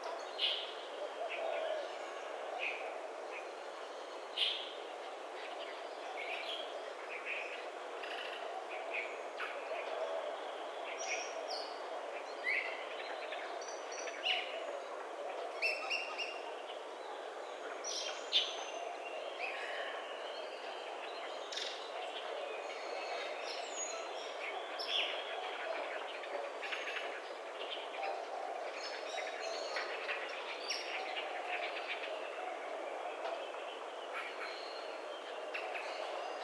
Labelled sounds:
Chinese Blackbird (Turdus mandarinus)